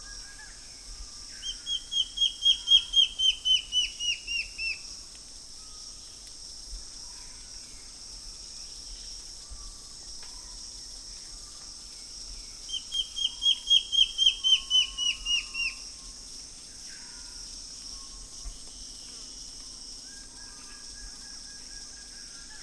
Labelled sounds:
Black-faced Antbird (Myrmoborus myotherinus)
- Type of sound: song
- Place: Bolivia
- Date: 2006-08-25
- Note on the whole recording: track myiotherinus